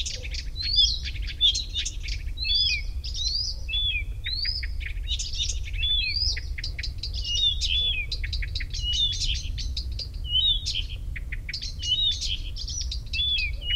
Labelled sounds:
Blyth's Reed Warbler (Acrocephalus dumetorum)